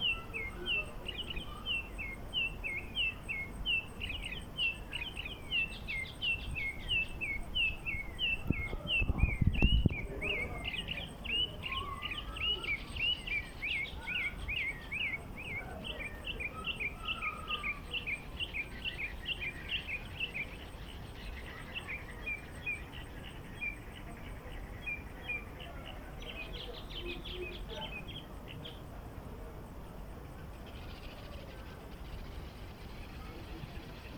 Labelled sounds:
African Thrush (Turdus pelios)
- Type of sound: song